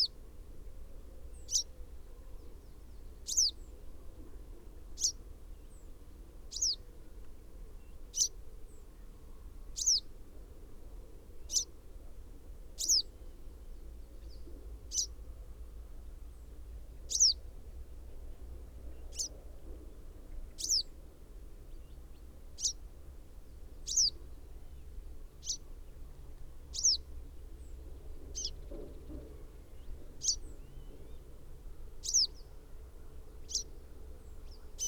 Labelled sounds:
Western Yellow Wagtail (Motacilla flava)